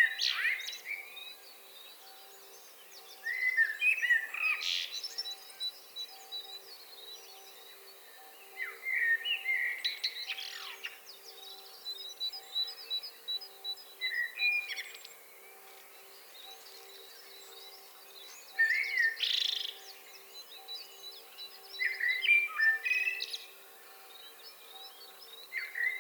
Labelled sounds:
Common Blackbird (Turdus merula)